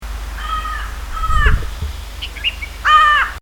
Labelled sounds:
Eastern Jungle Crow (Corvus levaillantii)
- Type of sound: flight call
- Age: adult
- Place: Bhaktapur (near Mahamanjushree Nagarkot), Bagmati, Central Development Region, Nepal
- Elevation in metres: 1700
- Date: 2007-04-01 10:00
- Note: Edge of Nagarkot township. (Location of Nuwakot was wrong on upload and file name is wrong; location was Nagarkot about 20 km east of Katmandu.) Also now think this would be Eastern Jungle Crow (originally posted as Indian C. culminatus; taxonomy has been shifting around). Recorded with Sony Minidisc MZ-R700 recorder; fed via iMic to iMac G4 set for aiff format; normalized; later converted to mp3